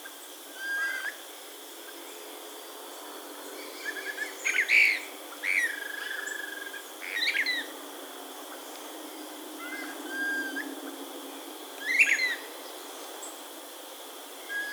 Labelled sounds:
Swainson's Flycatcher (Myiarchus swainsoni)
- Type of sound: song